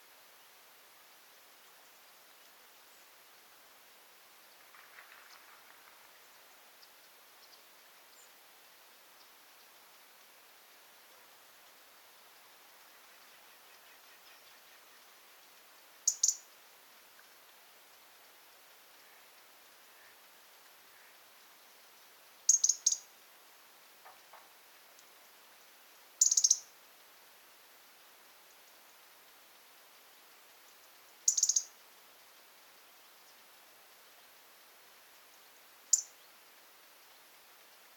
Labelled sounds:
European Robin (Erithacus rubecula)
- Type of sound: call